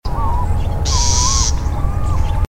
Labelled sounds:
Bewick's Wren (Thryomanes bewickii)
- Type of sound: call
- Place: Rocky Point Bird Observatory, Metchosin, Vancouver Island, BC, Canada
- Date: 2012-07-24 08:00